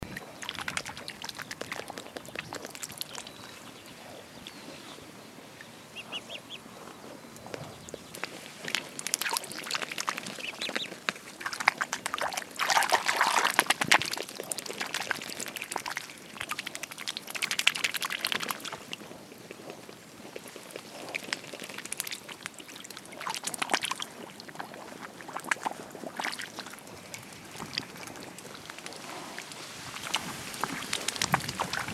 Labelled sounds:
Mute Swan (Cygnus olor)
- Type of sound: call
- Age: juvenile
- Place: Water Lane, near Salthouse, Norfolk, England, United Kingdom
- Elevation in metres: 0
- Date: 2021-06-07 06:55